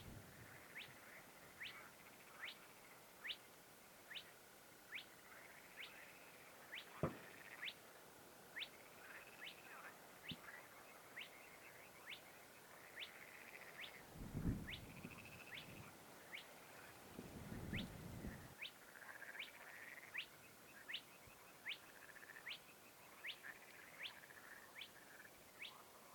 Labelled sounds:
Spotted Crake (Porzana porzana)
- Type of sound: song